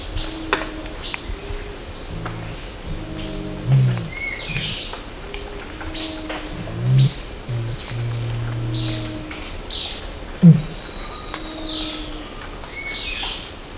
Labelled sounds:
Ruddy Quail-Dove (Geotrygon montana)
- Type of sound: call
- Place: Noel Kempff Mercado National Park, Los Fierros, Bolivia
- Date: 2002-11-23 10:00
- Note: calling by distant bird. Mitu tuberosa also singing. Habitat: Evergreen lowland forest, Terra firme forest. Ref: NKM10B450